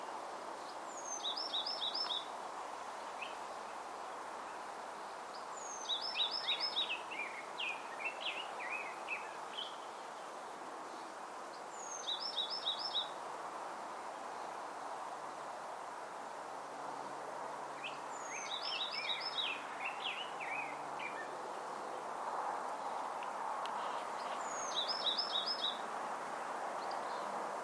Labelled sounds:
Bewick's Wren (Thryomanes bewickii)
- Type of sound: song
- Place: Willapa Trail, Chehalis, Lewis County, Washington, United States
- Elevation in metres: 60
- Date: 2015-06-06 12:00